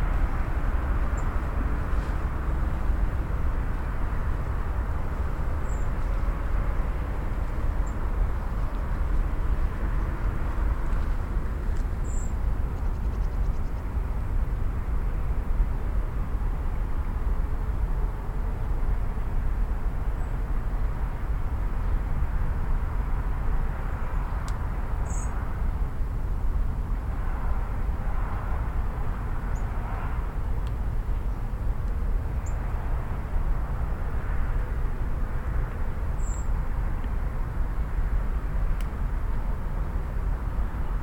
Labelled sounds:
Common Firecrest (Regulus ignicapilla)
- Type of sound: call